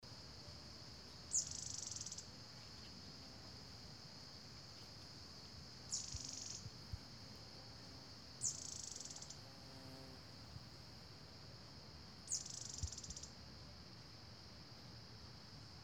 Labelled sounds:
Cinnamon Flycatcher (Pyrrhomyias cinnamomeus)
- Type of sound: song
- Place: Clarita Botero, Ibagué, Tolima, Colombia
- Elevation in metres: 1600
- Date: 2013-06-09 12:02